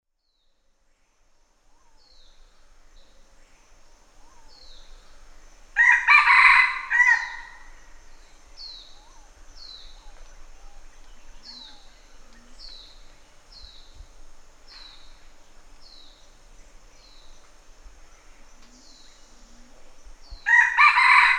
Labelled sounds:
Red Junglefowl (Gallus gallus)
- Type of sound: song
- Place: Khao Yai, Thailand
- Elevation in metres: 500